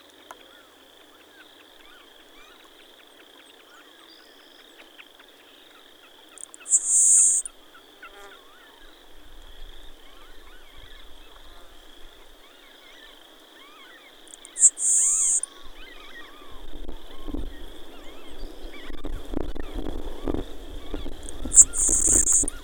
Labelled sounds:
LeConte's Sparrow (Ammospiza leconteii)